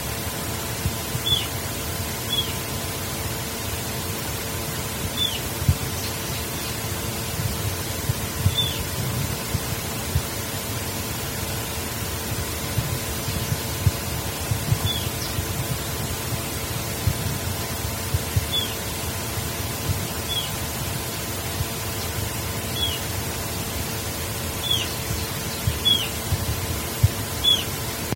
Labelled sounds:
Chiguanco Thrush (Turdus chiguanco)
- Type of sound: dawn call several birds
- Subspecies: anthracinus
- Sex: male
- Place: Catamarca: between Las Juntas and La Silleta, Argentina
- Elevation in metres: 2000
- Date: 2022-11-27 05:45